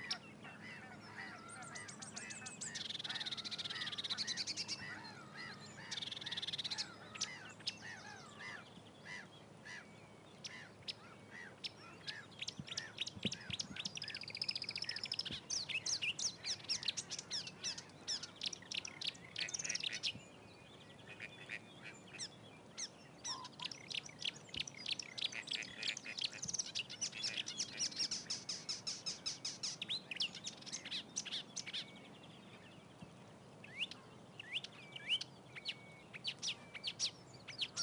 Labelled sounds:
Marsh Warbler (Acrocephalus palustris)
- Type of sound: song